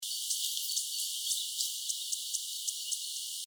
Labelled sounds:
White-tailed Goldenthroat (Polytmus guainumbi)
- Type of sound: flight call
- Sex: female
- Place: Finca San Jorge, Morelia/Caquetá, Colombia
- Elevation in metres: 240
- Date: 2021-04-29 13:30